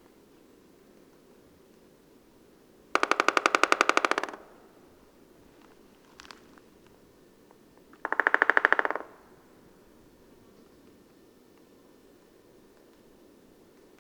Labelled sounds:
Eurasian Three-toed Woodpecker (Picoides tridactylus)
- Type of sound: drumming